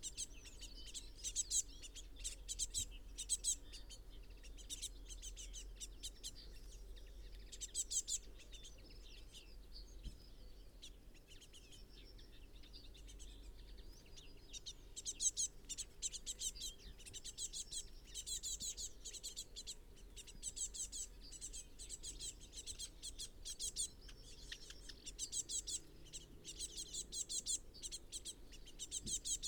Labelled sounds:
Great Tit (Parus major)
- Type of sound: call